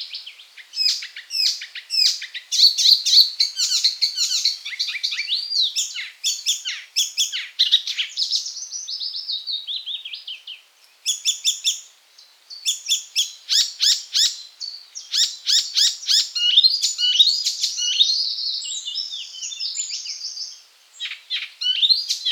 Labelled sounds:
Icterine Warbler (Hippolais icterina)